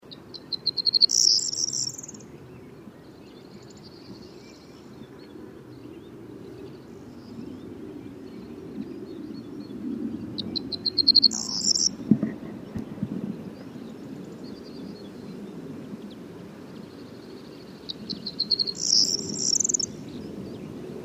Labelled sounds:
Corn Bunting (Emberiza calandra)
- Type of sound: song
- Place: Les Coromines, Anoia, Catalunya, Spain
- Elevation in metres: 650
- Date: 2016-05-24 15:04